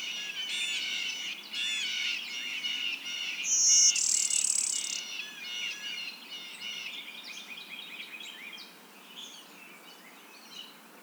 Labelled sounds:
Blue-winged Warbler (Vermivora cyanoptera)
- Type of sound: song